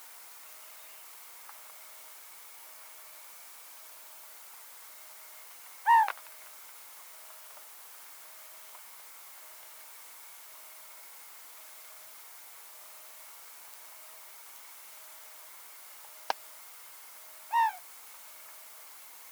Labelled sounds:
Long-whiskered Owlet (Xenoglaux loweryi)
- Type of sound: song